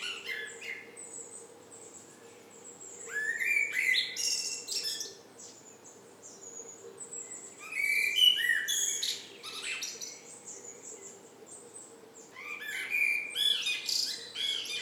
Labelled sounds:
Common Blackbird (Turdus merula)
- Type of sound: song